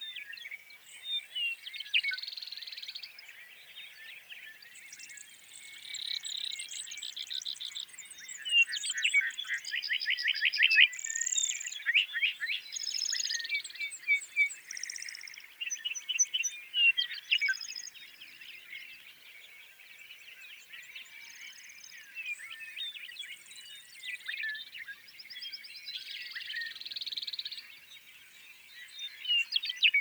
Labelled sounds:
Lark Bunting (Calamospiza melanocorys)